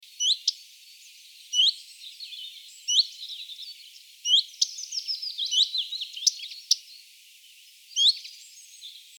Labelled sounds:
Common Redstart (Phoenicurus phoenicurus)
- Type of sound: call types
- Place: Dwingelderveld, Drenthe 5 call, Netherlands
- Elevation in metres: 2
- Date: 2009-04-06